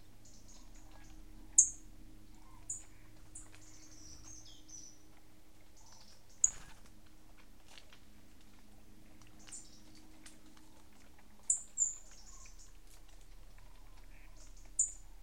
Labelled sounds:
Song Thrush (Turdus philomelos)